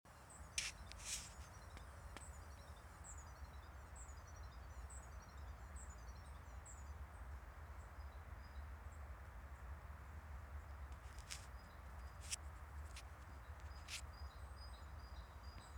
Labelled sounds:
Great Tit (Parus major)
- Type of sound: subsong?
- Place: Groningen, Groningen, Groningen, Netherlands
- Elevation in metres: 0
- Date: 2016-01-20 15:30
- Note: Sorry for the poor quality! I heard a very strange call from the great tit and wonder what kind of call this is. Subsong or antagonistic? Especialy the 4 tones decresending sound strange to me